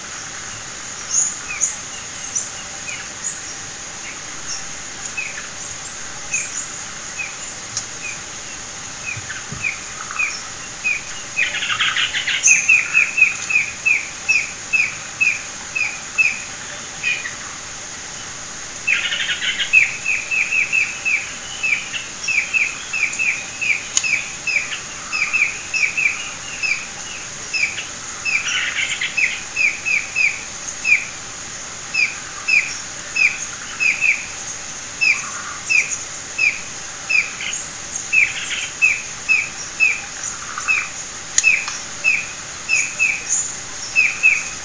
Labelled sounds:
Bougainville White-eye (Zosterops hamlini)
- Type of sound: call
- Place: Mt. Balbi, Autonomous Region of Bougainville, Papua New Guinea
- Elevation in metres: 2433
- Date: 2022-11-06 07:09
- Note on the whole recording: various calls